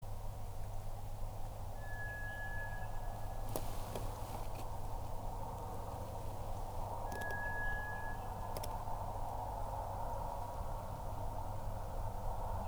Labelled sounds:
White's Thrush (Zoothera aurea)
- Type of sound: song
- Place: Surgutsky District, Khanty-Mansiyskiy avtonomnyy okrug, Russian Federation
- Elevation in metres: 60
- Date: 2018-05-28 23:30